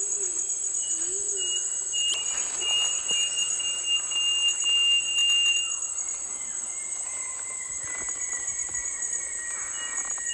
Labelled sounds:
Blue Jewel-babbler (Ptilorrhoa caerulescens)
- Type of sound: song